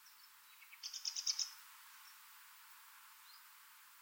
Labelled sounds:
Common Blackbird (Turdus merula)
- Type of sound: call
- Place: Bobingen / Schwettinger -in Bayern, Germany
- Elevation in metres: 516
- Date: 2019-09-22